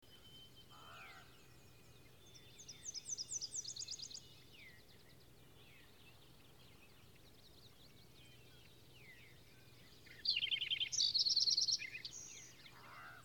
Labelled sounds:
Lincoln's Sparrow (Melospiza lincolnii)
- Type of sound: song
- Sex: male
- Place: Owl Ave., Sax-Zim Bog, St. Louis County, Minnesota, United States
- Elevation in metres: 400
- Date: 2014-06-05 07:30
- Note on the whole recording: Bird singing from small tree near the road at a distance of 30 feet. Weather - clear, cool, no wind